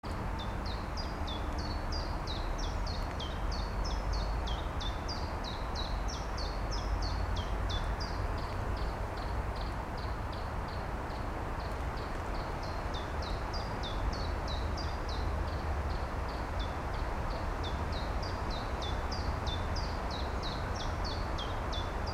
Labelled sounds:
Common Chiffchaff (Phylloscopus collybita)
- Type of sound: song
- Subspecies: abietinus
- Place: Botanicheskiy sad (near Cheboksary), Gorod Cheboksary, Chuvashia Republic, Russian Federation
- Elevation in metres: 180
- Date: 2019-06-25 17:00